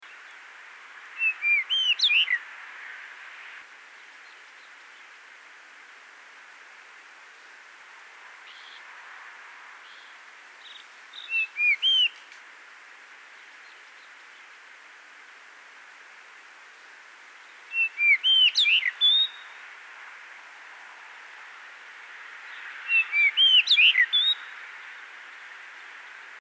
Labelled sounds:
Cape Rock Thrush (Monticola rupestris)
- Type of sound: begging call, song
- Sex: male
- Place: The Trail House (near Betty's Bay), Overberg District Municipality, Western Cape, South Africa
- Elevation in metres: 40
- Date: 2019-11-19 11:48